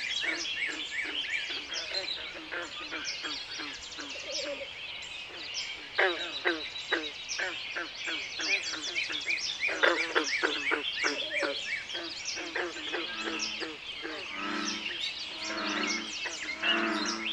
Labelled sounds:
Least Bittern (Ixobrychus exilis)
- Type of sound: song